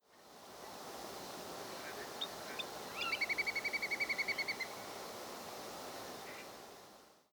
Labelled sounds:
Little Grebe (Tachybaptus ruficollis)
- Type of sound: nocturnal flight call
- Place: Tarnos, Landes, Nouvelle-Aquitaine, France
- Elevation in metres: 40
- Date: 2021-04-25 00:50